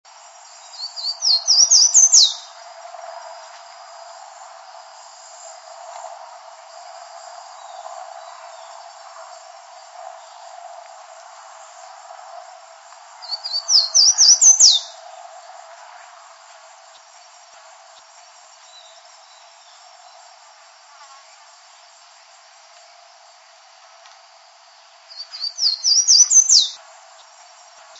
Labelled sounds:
Golden-crowned Warbler (Basileuterus culicivorus)
- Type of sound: Song
- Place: Iguazu National Park, Misiones, Argentina
- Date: 1992-11-12